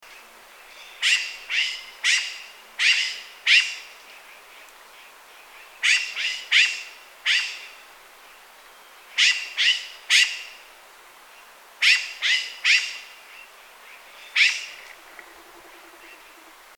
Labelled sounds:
Unicolored Jay (Aphelocoma unicolor)
- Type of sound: call
- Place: Carretera 175, Oaxaca-Tuxtepec-km73.5, Oaxaca, Mexico
- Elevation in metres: 1400
- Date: 2015-04-15 12:18